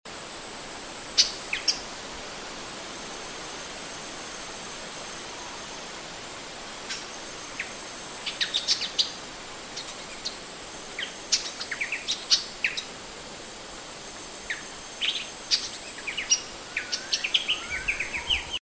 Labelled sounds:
Golden Monarch (Carterornis chrysomela)
- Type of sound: song?
- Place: Kiunga-Tabubil road, km 17, Western Province, Papua New Guinea
- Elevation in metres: 50
- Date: 2008-08-05 16:30